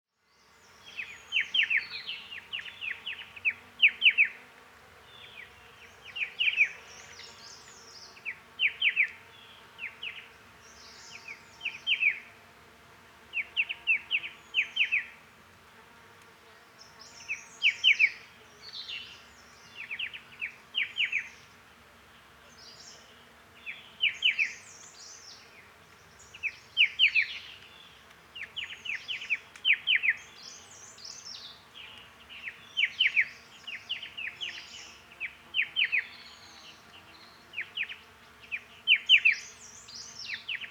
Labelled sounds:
Himalayan Shrike-babbler (Pteruthius ripleyi)
- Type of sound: song
- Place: Shivapuri National Park, Kathmandu, Bagmati Province, Nepal
- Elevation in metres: 2400
- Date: 2023-03-14 09:00